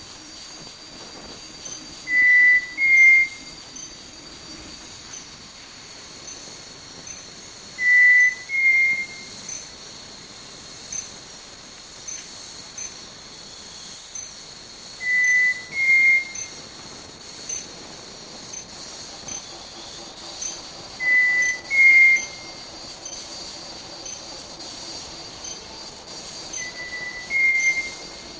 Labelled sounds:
Bornean Wren-Babbler (Ptilocichla leucogrammica)
- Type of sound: song